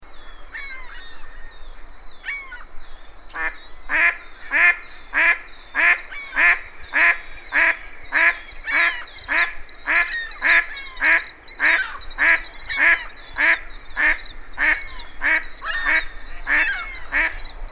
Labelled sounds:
Ring-billed Gull (Larus delawarensis)
- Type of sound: call, calls in flight
- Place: Humboldt, SK, Canada
- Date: 2013-05-05 06:12